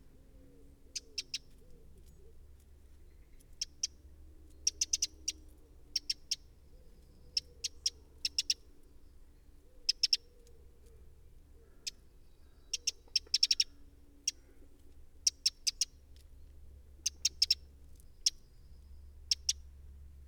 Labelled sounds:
Eurasian Wren (Troglodytes troglodytes)
- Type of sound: call